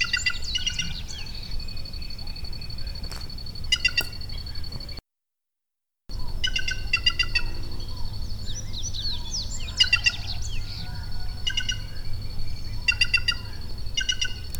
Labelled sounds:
White-naped Jay (Cyanocorax cyanopogon)
- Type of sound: call